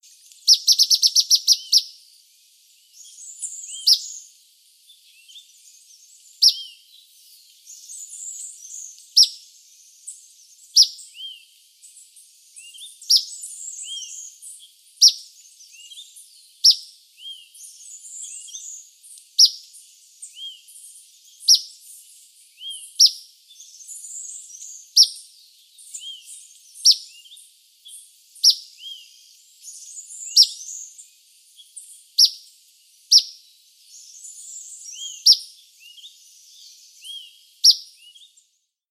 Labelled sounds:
Ornate Flycatcher (Myiotriccus ornatus)
- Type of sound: call
- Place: Un Poco del Choco, Pichincha, Ecuador
- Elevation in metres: 1200
- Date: 2014-11-29 07:30